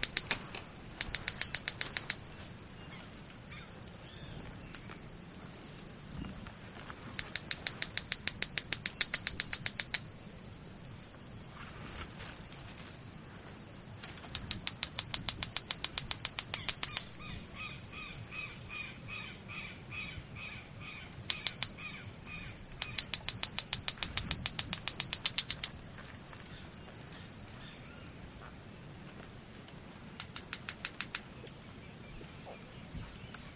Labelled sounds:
Wren-like Rushbird (Phleocryptes melanops)
- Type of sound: beak sound